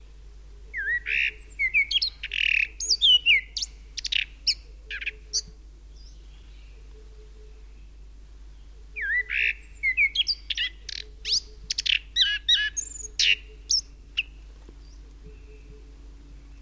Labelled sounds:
Sichuan Thrush (Zoothera griseiceps)
- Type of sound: song
- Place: Emei Shan, Sichuan, China
- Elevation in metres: 2500